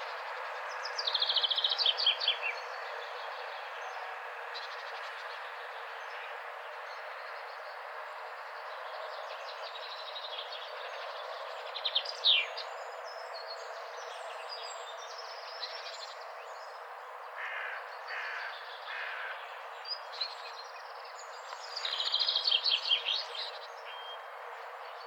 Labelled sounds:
Common Chaffinch (Fringilla coelebs)
- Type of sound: song